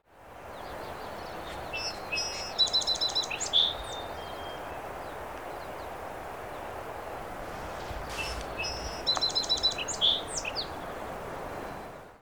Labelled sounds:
Song Sparrow (Melospiza melodia)
- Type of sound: song
- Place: Conejos River, Antonito, Conejos County, Colorado, United States
- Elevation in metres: 2600
- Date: 2016-06-12 07:47
- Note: Cut out 20 seconds between two songs as a car went by